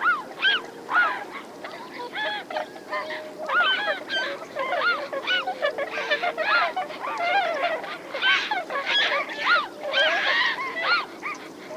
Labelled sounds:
Tundra Swan (Cygnus columbianus)
- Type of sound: call